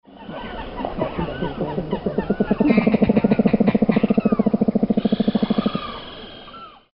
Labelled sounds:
Spotted Rail (Pardirallus maculatus)
- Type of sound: song
- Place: Carapari, Acambuco, Salta, Argentina
- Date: 2005-08-10